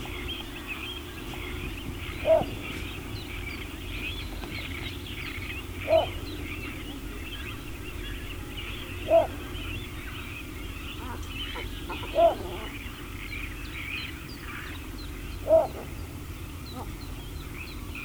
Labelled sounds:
Little Bittern (Ixobrychus minutus)
- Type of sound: song